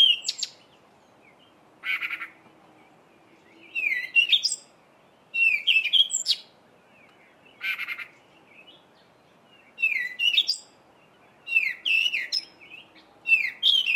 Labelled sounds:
Cape Robin-Chat (Cossypha caffra)
- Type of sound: song